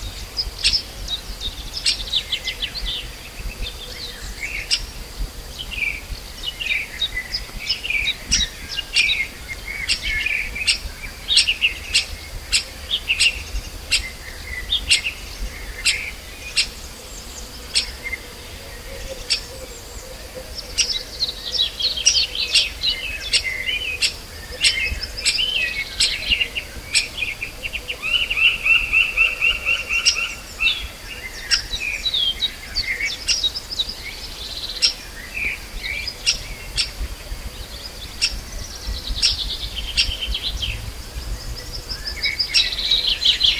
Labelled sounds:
Great Spotted Woodpecker (Dendrocopos major)
- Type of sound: call